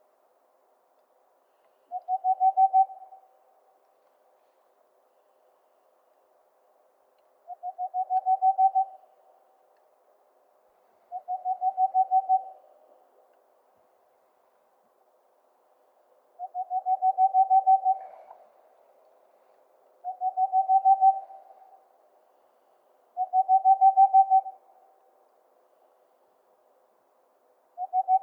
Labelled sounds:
Boreal Owl (Aegolius funereus)
- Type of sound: song